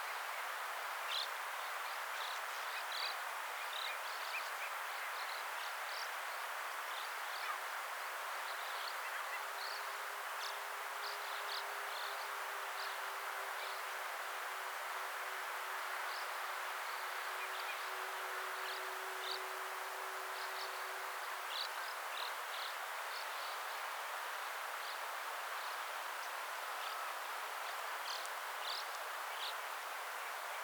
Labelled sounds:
Chilean Swallow (Tachycineta leucopyga)
- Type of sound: call